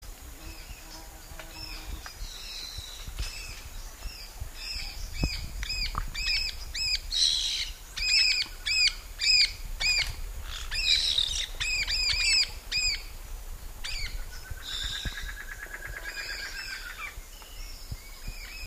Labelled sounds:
Black-headed Parrot (Pionites melanocephalus)
- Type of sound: flight call
- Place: Cano Vitina, Inirida, Guainia, Colombia
- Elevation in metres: 110
- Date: 2014-02-02 07:00
- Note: Calls from a flock of 10-15 birds flying rapidly overhead. In white-sand scrub/low forest with some marshy depressions